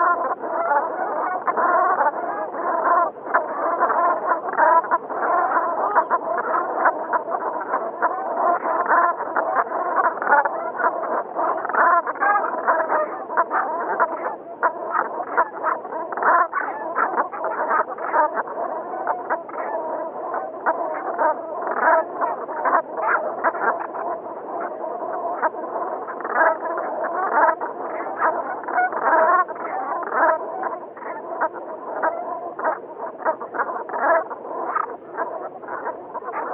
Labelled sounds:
Brant Goose (Branta bernicla)